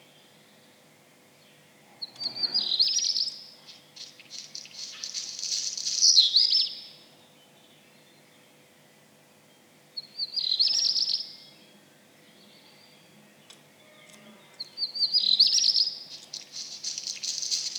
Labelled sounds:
Black Redstart (Phoenicurus ochruros)
- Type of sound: song